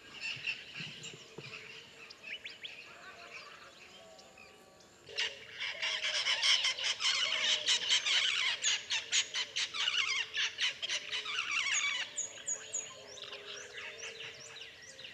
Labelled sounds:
White-fronted Amazon (Amazona albifrons)
- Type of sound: call